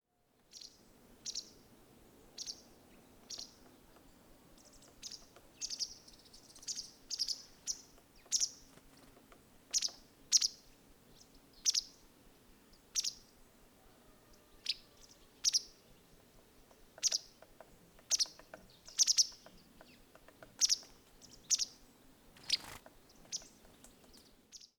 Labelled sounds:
White Wagtail (Motacilla alba)
- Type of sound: call, flight call
- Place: Gmina Narewka (near Siemianówka), Powiat hajnowski, Podlaskie, Poland
- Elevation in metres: 150
- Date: 2021-07-21 05:00